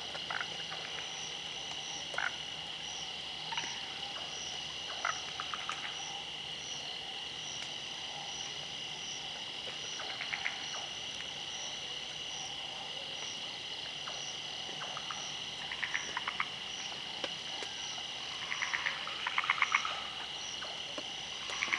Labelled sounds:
Common Skittering Frog (Euphlyctis cyanophlyctis)
- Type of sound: advertisement call